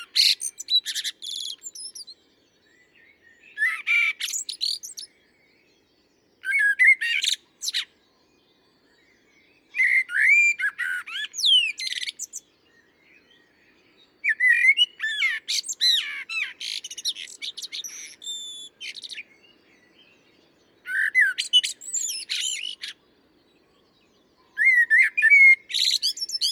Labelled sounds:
Common Blackbird (Turdus merula)
- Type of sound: song